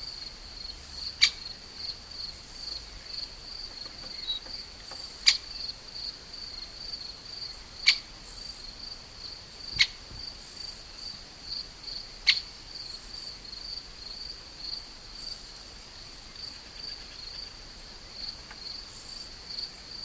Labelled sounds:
Great Spotted Woodpecker (Dendrocopos major)